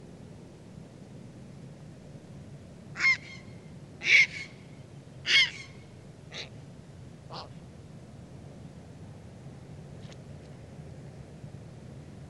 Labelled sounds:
Grey Heron (Ardea cinerea)
- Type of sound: nocturnal flight call
- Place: Ballyvoge, Cork, County Cork, Ireland
- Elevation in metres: 50
- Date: 2022-05-07 02:00